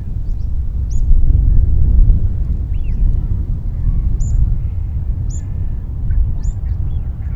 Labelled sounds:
European Rock Pipit (Anthus petrosus)
- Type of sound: flight call
- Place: Middle Point, Slimbridge WWT, Gloucestershire, England, United Kingdom
- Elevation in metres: 10
- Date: 2022-10-29 11:25
- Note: Bird flying overhead, no edits